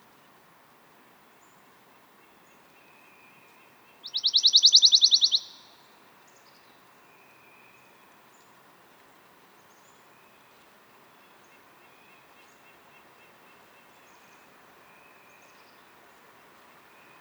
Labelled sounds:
Pine Warbler (Setophaga pinus)
- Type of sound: song